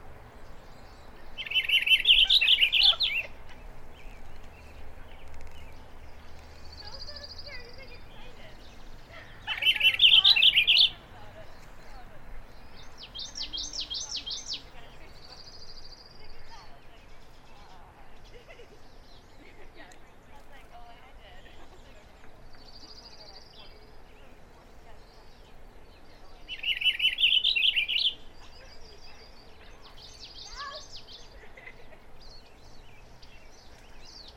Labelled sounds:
Common Yellowthroat (Geothlypis trichas)
- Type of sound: song